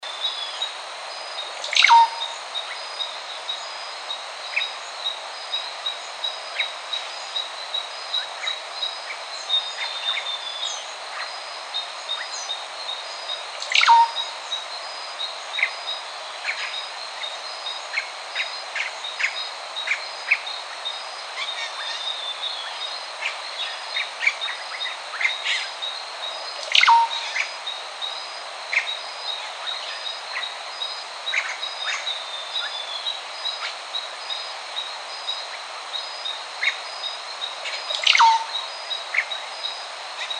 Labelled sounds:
Russet-backed Oropendola (Psarocolius angustifrons)
- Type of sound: song
- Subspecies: alfredi
- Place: Avispas, cerca de Villa Tunari, Chapare, Departamento de Cochabamba, Bolivia
- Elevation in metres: 380
- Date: 2000-02-19 09:20